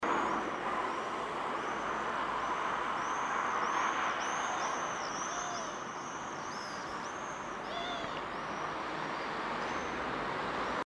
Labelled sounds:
Common Swift (Apus apus)
- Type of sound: call
- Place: Thurrock (near Grays), Essex, England, United Kingdom
- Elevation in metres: 0
- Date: 2014-07-13 07:00